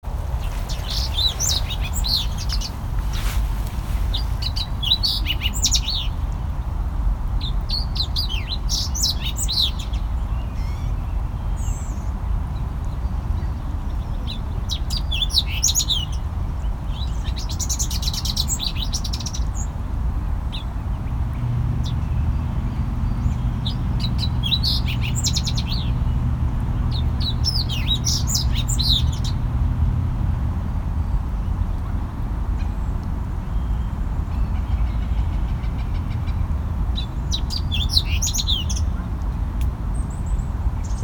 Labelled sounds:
Sooty Fox Sparrow (Passerella unalaschcensis)
- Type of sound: song
- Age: adult
- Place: Montlake Fill, Seattle, Washington, United States
- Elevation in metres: 10
- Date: 2020-02-02 09:37
- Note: Recorded with Voice Record Pro on iPhone 7. Normalized to -3 dB and otherwise not modified. Two Fox Sparrows were foraging in the underbrush and both were singing, but I don't know whether recording is of one or both birds